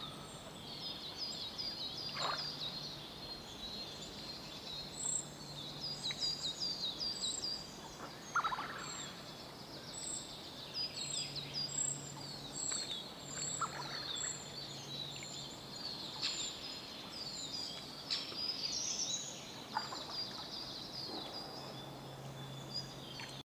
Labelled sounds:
Tufted Duck (Aythya fuligula)
- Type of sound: song